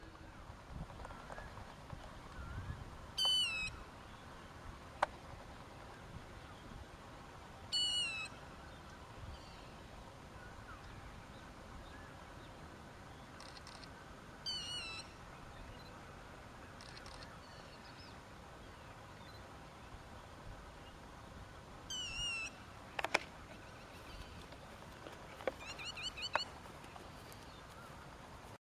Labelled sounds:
Yellow-wattled Lapwing (Vanellus malabaricus)
- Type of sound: alarm call, call
- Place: Durgapur, Bardhaman, West Bengal, India
- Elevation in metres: 110
- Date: 2014-04-12 08:30